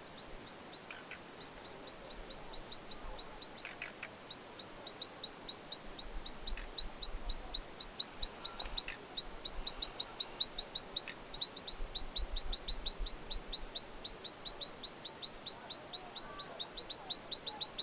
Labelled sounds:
Collared Bush Robin (Tarsiger johnstoniae)
- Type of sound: alarm call